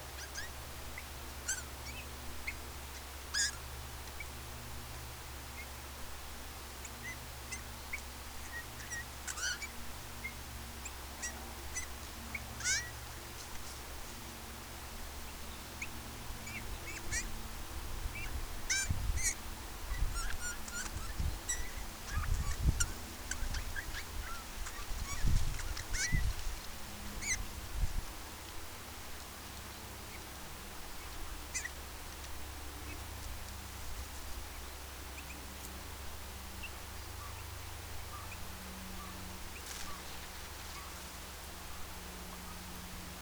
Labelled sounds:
Eurasian Bullfinch (Pyrrhula pyrrhula)